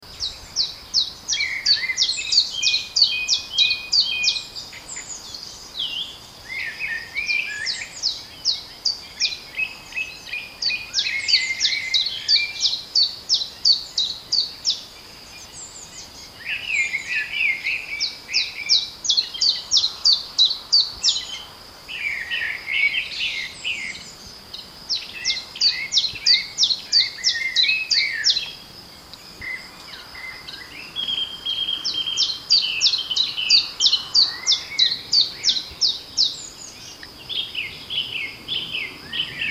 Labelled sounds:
Common Chiffchaff (Phylloscopus collybita)
- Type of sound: song
- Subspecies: collybita
- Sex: male
- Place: Le Teich, Gironde, Aquitaine, France
- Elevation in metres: 0
- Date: 2013-05-27 11:00
- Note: The perfect triange of melodious songs! The three species were perched on each side of the track in small thicket with pines and oaks. The Common Chiffchaff was the loudest sound, but both Common Blackbird and Song Thrush were singing loudly too in the background. We saw the two Turdus species, but the Chiffchaff was very high in trees and not seen. Breeding plumage